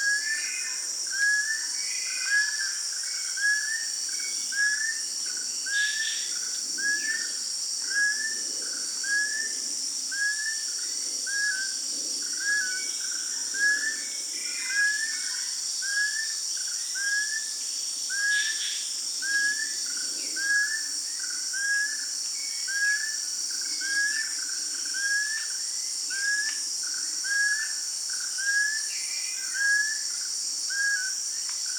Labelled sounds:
Rufous-collared Kingfisher (Actenoides concretus)
- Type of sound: song